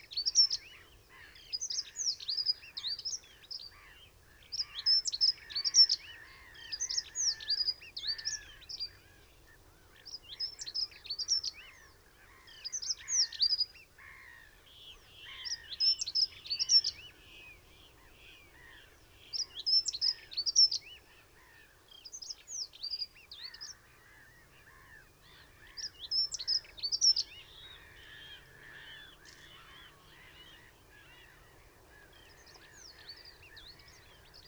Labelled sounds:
Dunnock (Prunella modularis)
- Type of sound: song